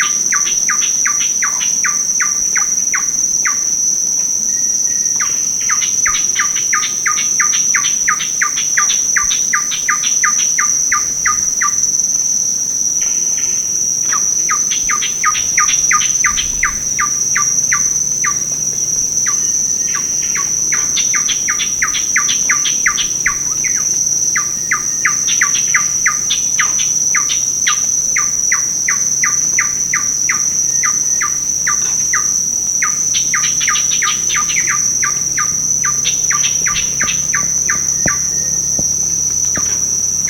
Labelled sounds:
Grey-cheeked Tit-Babbler (Mixornis flavicollis)
- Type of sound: song